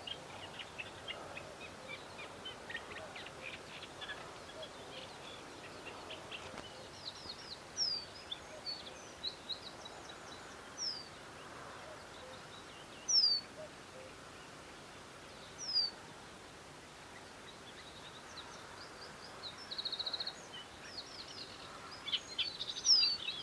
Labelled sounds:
Eurasian Penduline Tit (Remiz pendulinus)
- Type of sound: call